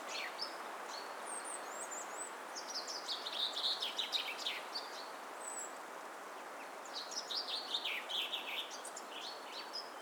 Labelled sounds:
Common Chaffinch (Fringilla coelebs)
- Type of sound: song